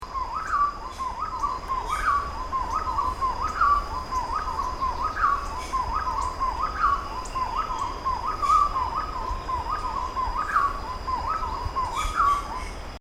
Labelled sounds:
Spotted Wood Quail (Odontophorus guttatus)
- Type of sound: song
- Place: El Ocote, Valle Nacional Oaxaca, Mexico
- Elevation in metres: 1000
- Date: 2006-08-06 10:30